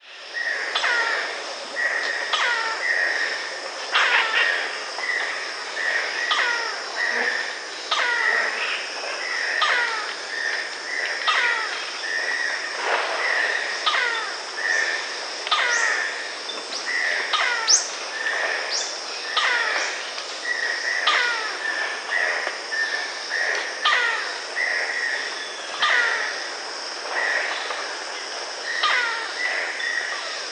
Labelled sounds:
Red-necked Woodpecker (Campephilus rubricollis)
- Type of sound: call
- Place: Madre de Dios, CICRA-Los Amigos Research Station, Peru
- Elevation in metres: 280
- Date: 2010-08-19 13:00
- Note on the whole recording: pair; upperstory of lowland tropical forest; noisy recording; Field Number: JRS 031